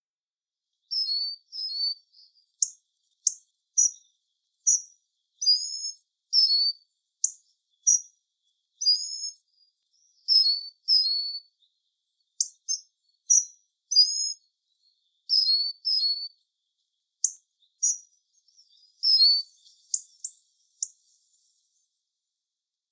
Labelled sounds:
Hawfinch (Coccothraustes coccothraustes)
- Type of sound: song
- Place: Essen-Werden, Ruhrgebiet, Nordrhein-Westfalen, Germany
- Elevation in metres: 90
- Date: 2017-03-12 12:51